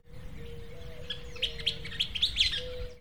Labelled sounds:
Western Kingbird (Tyrannus verticalis)
- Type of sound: song
- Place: Hasty CG in John Martin SP, Bent County, Colorado, United States
- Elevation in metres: 1100
- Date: 2016-05-05 07:35